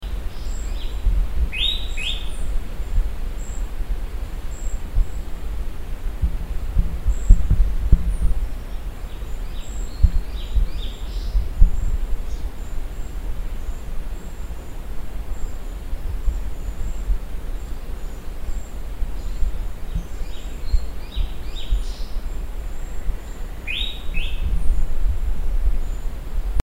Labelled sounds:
Blue-backed Manakin (Chiroxiphia pareola)
- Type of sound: call
- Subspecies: pareola
- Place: Santa Cruz Cabrália, Bahia, Brazil
- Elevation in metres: 130
- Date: 2011-10-27 06:30
- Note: FNJV 29733 - Acervo Casa da Floresta